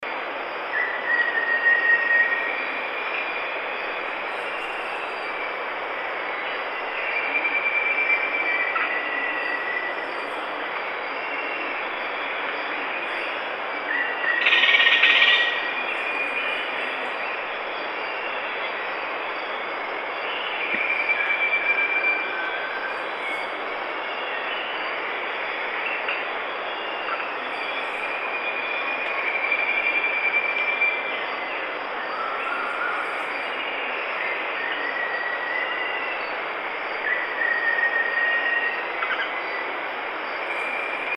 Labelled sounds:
Banded Yellow Robin (Gennaeodryas placens)
- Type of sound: song
- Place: Keki Lodge area, Madang Province, Papua New Guinea
- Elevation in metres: 850
- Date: 2015-07-31 06:06